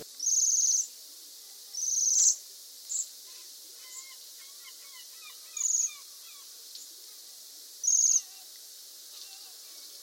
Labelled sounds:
Bohemian Waxwing (Bombycilla garrulus)
- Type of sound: flight call, song
- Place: Straumsbukta SNI, Norway
- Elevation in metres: 10
- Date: 2013-08-11 17:00
- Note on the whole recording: Telinga LS-10 Stereo H4n Filtered in Audacity